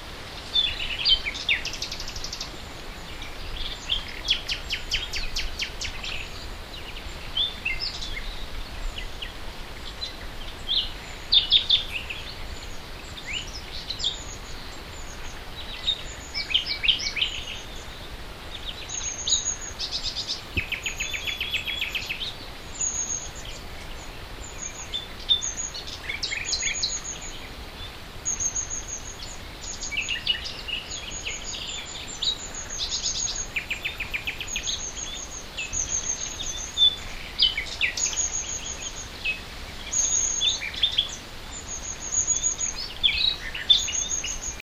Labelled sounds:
Common Nightingale (Luscinia megarhynchos)
- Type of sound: song